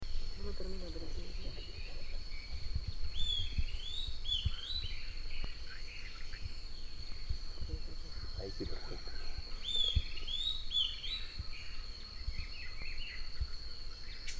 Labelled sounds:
Southern Antpipit (Corythopis delalandi)
- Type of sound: song
- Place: Forestal Belga (Cruce Caballero), San Pedro, Misiones, Argentina
- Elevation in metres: 420
- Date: 2019-10-16 10:00